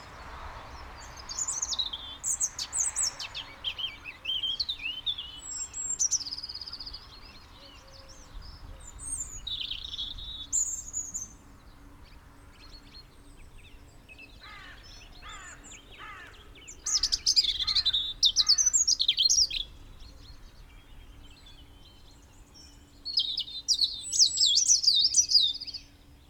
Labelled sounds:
European Robin (Erithacus rubecula)
- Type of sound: song
- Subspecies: melophilus
- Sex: male
- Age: adult
- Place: Ryedale District, (near Helperthorpe), North Yorkshire, England, United Kingdom
- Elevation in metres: 80
- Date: 2012-02-14 07:21
- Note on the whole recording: Robin song ... Rode lavaliers to LS 14 ... not filtered ... background noise ... lav mics clipped to branches ... taken from extended recording